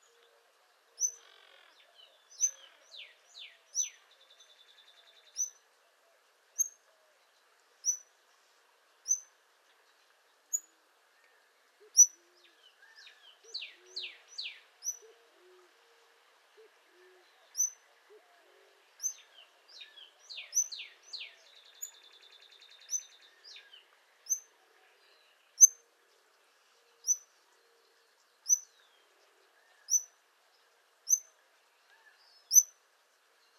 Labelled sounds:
Blue-throated Mountaingem (Lampornis clemenciae)
- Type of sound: song